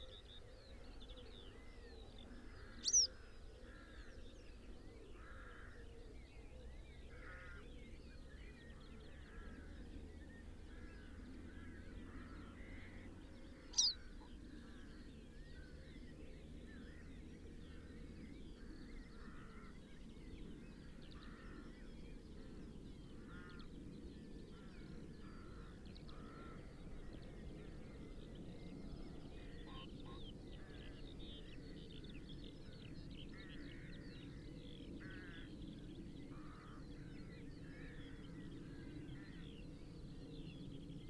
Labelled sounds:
Western Yellow Wagtail (Motacilla flava)
- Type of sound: call, flight call
- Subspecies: flavissima
- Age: adult
- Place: Ryedale District (near West Lutton), North Yorkshire, England, United Kingdom
- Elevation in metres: 100
- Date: 2022-06-02 07:32